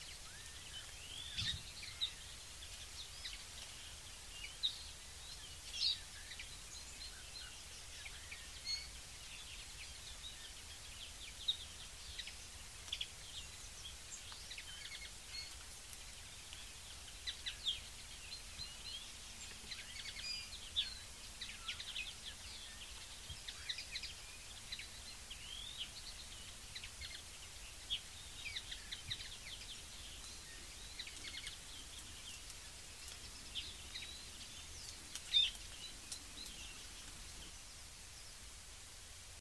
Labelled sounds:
Common Linnet (Linaria cannabina)